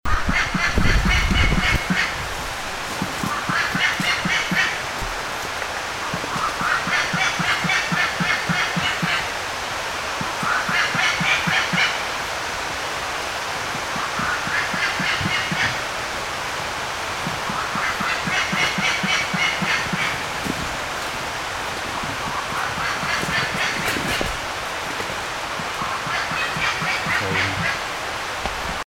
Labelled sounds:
Invisible Rail (Habroptila wallacii)
- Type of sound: song
- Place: north of Weda Resort, Central Halmahera, North Maluku (approx location), Indonesia
- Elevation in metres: 120
- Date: 2014-08-25 14:36
- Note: Same bird as XC193802, XC193804, XC193805. The "drum beats" can clearly be heard (and seen on the sonogram) throughout the track. It almost sounds like there could be two birds present, but it was definitely a single bird